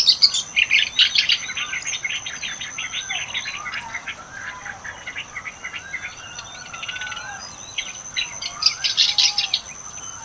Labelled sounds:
Black-browed Reed Warbler (Acrocephalus bistrigiceps)
- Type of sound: song